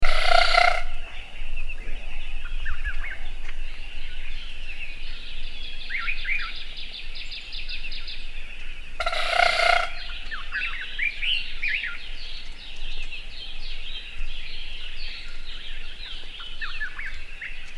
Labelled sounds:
African Broadbill (Smithornis capensis)
- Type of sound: song
- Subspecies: albigularis
- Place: Malawi - Luwawa Forest Lodge area, Mzimba, Northern Region, Malawi
- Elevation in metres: 1600
- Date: 2015-11-28 06:49
- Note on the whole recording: Same bird as XC311683. Presumably same bird as XC311682, since in the same spot